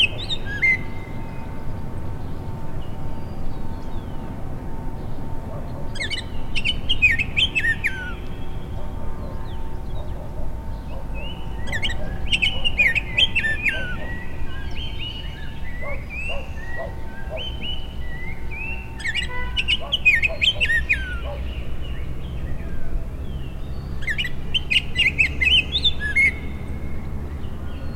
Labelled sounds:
Black-backed Grosbeak (Pheucticus aureoventris)
- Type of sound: song